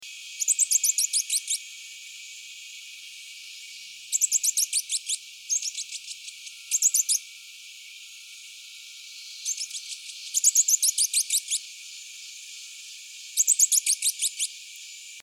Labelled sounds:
Rufous-breasted Hermit (Glaucis hirsutus)
- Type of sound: song
- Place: Serra de Baturité, Ceará, Brazil
- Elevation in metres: 690
- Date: 2007-01-18 10:40
- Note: two birds countersinging